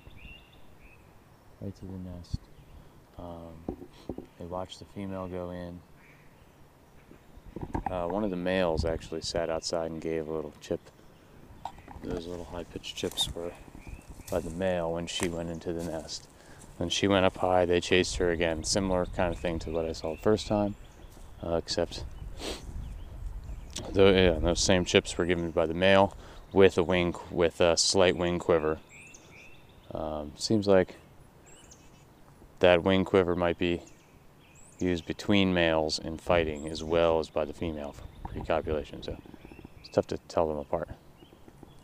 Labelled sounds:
Tufted Titmouse (Baeolophus bicolor)
- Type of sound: call